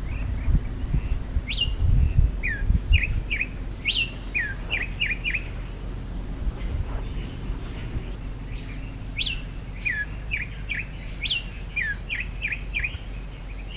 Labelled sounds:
Black-striped Sparrow (Arremonops conirostris)
- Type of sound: song